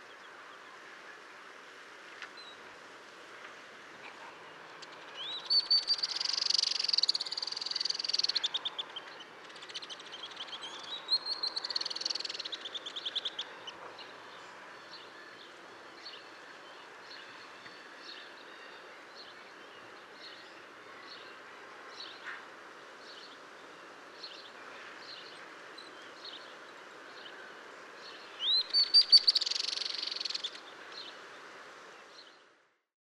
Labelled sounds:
Dark-bellied Cinclodes (Cinclodes patagonicus)
- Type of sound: song